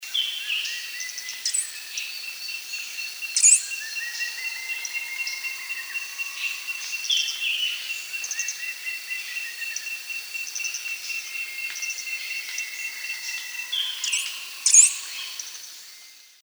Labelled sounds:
Swallow Tanager (Tersina viridis)
- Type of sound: call
- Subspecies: viridis
- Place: Boa Nova, BA - wet forest, Brazil
- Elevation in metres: 825
- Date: 1999-05-12 06:15